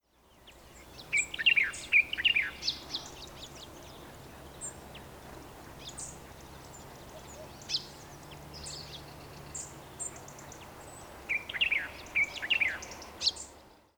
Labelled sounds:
Common Bulbul (Pycnonotus barbatus)
- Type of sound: song
- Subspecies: barbatus
- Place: Ghardimaou, Jendouba, Tunisia
- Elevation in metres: 340
- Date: 2015-11-14 08:45